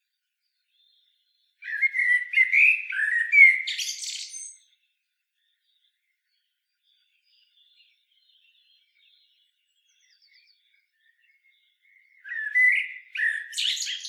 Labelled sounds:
Common Blackbird (Turdus merula)
- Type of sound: song